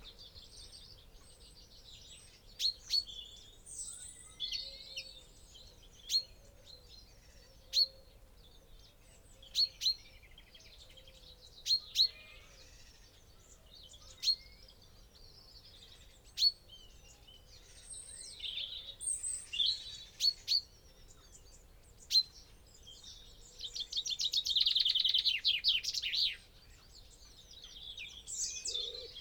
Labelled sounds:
Common Chaffinch (Fringilla coelebs)